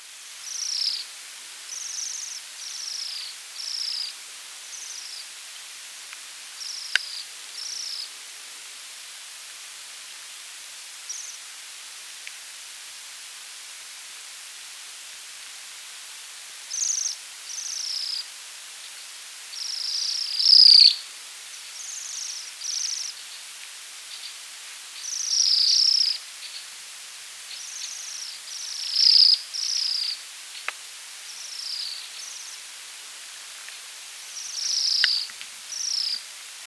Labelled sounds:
Bohemian Waxwing (Bombycilla garrulus)
- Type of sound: call
- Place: Belly River Trail, GNP, Glacier County, Montana, United States
- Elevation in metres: 1500
- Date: 2017-10-27 15:34